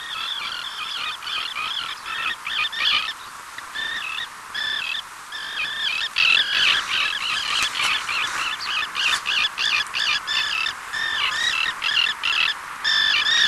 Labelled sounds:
Common Tern (Sterna hirundo)
- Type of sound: call
- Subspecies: longipennis
- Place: Buir Nuur Laguna #1, Mongolia
- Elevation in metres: 578
- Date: 2010-08-06 09:30